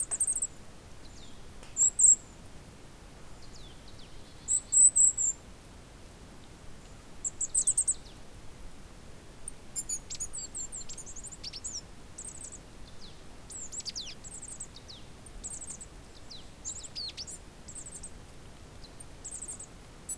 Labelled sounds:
Goldcrest (Regulus regulus)